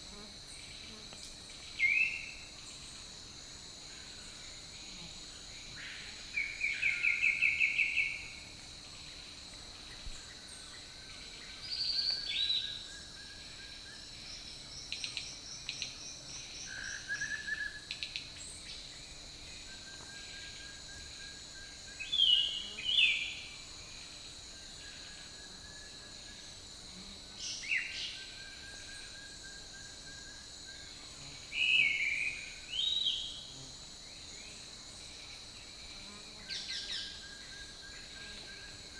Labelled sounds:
Lawrence's Thrush (Turdus lawrencii)